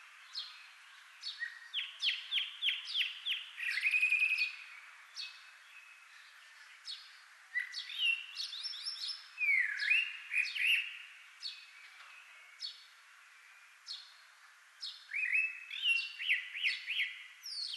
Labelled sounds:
Eurasian Tree Sparrow (Passer montanus)